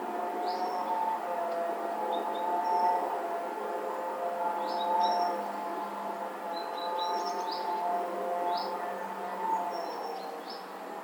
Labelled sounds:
Eurasian Blackcap (Sylvia atricapilla)